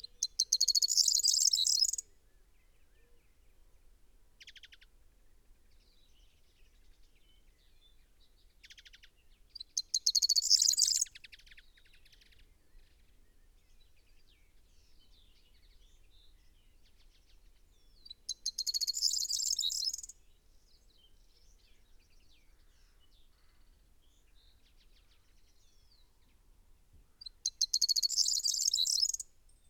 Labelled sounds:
Corn Bunting (Emberiza calandra)
- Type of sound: song